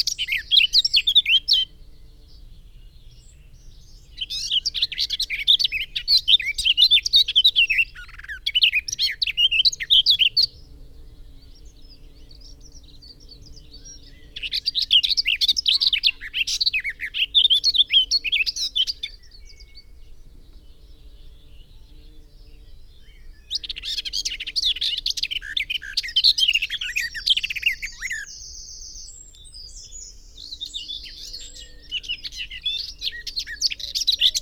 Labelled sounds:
Garden Warbler (Sylvia borin)
- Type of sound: song